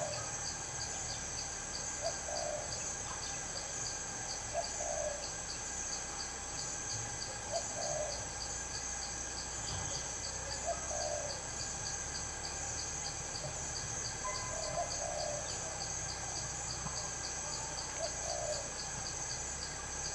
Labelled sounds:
Spotted Dove (Spilopelia chinensis)
- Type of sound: song